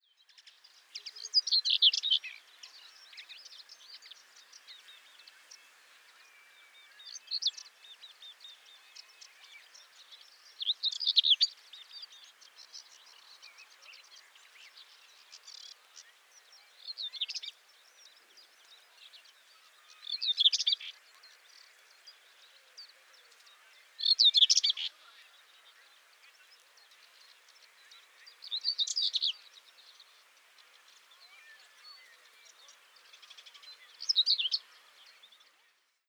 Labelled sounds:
Common Whitethroat (Curruca communis)
- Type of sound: song
- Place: Groede, Sluis, Zeeland, Netherlands
- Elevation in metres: 0
- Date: 2021-05-13 12:25